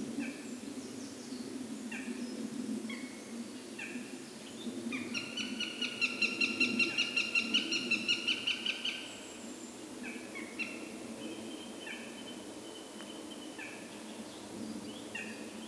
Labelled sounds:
Northern Goshawk (Accipiter gentilis)
- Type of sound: song